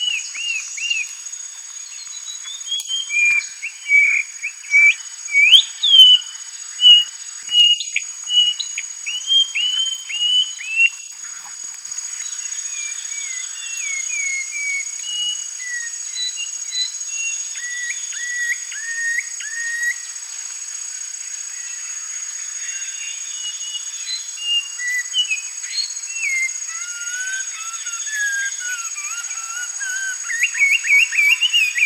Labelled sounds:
Grey-winged Robin-Chat (Cossypha polioptera)